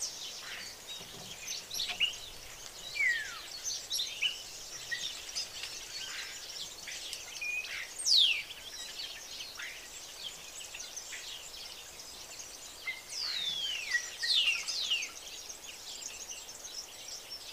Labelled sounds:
Spotless Starling (Sturnus unicolor)
- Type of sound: call